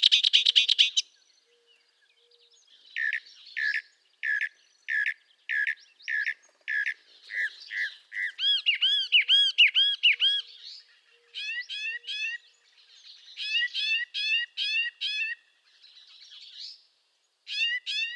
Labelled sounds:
Northern Mockingbird (Mimus polyglottos)